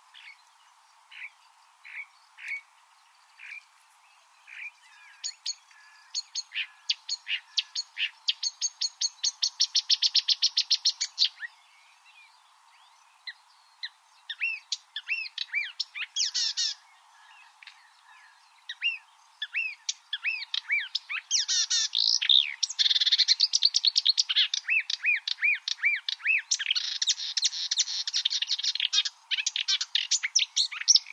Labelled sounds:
Marsh Warbler (Acrocephalus palustris)
- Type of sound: song